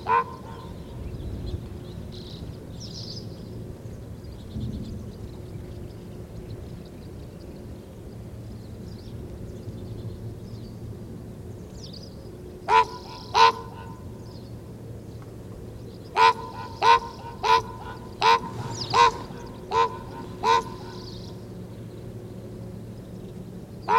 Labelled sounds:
Northern Raven (Corvus corax)